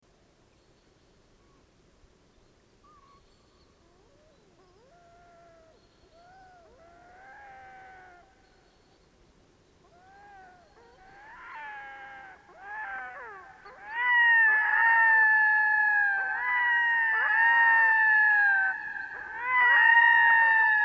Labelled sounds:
Red-throated Loon (Gavia stellata)
- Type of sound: call
- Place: Tivedens National Park, Västergötland, Sweden
- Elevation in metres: 170
- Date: 2014-07-15 06:11
- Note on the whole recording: Territorial call and contact call